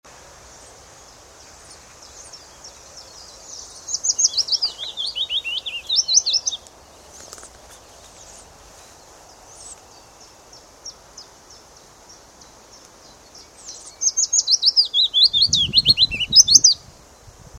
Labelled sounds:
Willow Warbler (Phylloscopus trochilus)
- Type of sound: song
- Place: Karlsruhe, Baden-Württemberg, Germany
- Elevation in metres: 115
- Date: 2008-04-25 08:48
- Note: Excited song, preceeded by chirping notes